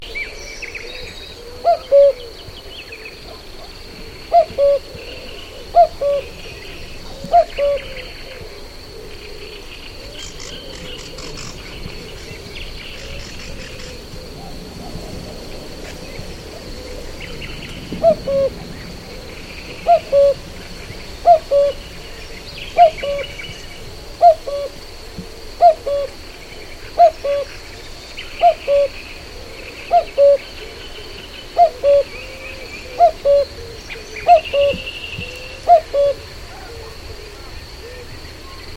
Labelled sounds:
Common Cuckoo (Cuculus canorus)
- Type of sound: call
- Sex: male
- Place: Bugyi, Pest County, Hungary
- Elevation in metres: 90
- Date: 2016-05-16 18:58
- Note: Habitat: small channel with reed and trees Equipment: Telinga parabola with Sennheiser ME62&K6&FEL MX preamp and Marantz pmd-620 MKII